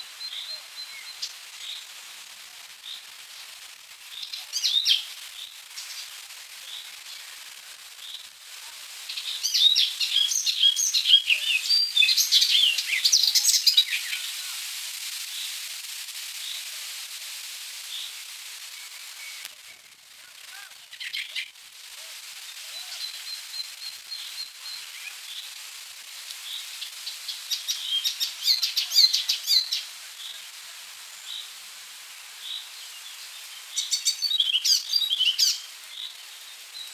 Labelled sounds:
Icterine Warbler (Hippolais icterina)
- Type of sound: song